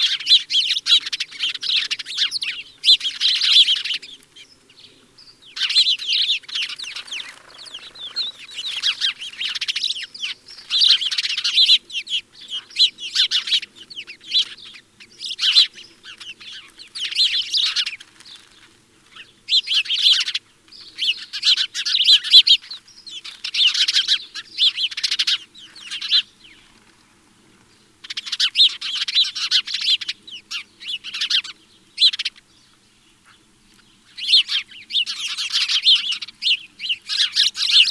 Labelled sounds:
House Sparrow (Passer domesticus)
- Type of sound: song